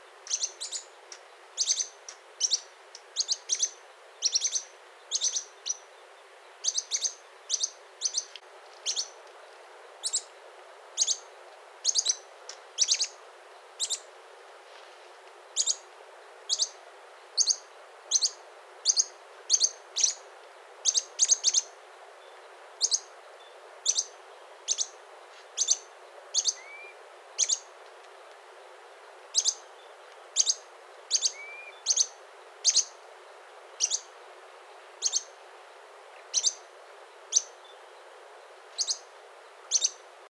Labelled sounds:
Pallid Spinetail (Cranioleuca pallida)
- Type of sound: call